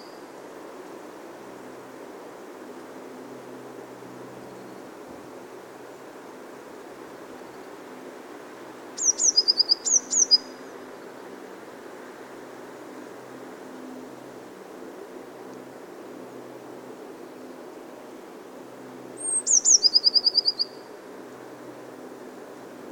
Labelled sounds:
Eurasian Blue Tit (Cyanistes caeruleus)
- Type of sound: song